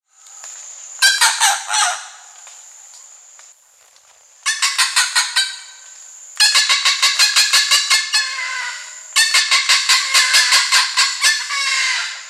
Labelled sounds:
Red-throated Caracara (Ibycter americanus)
- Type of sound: call
- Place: Junglaven area, Amazonas 100 -, Venezuela
- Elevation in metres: 300
- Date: 1993-11-01